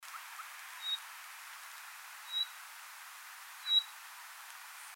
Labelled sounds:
Pygmy Batis (Batis perkeo)
- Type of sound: call
- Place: Borena, Oromia, Ethiopia
- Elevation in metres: 750
- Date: 2015-01-17 09:22